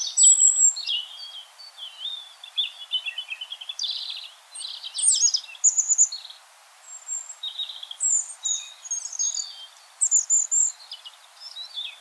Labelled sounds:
European Robin (Erithacus rubecula)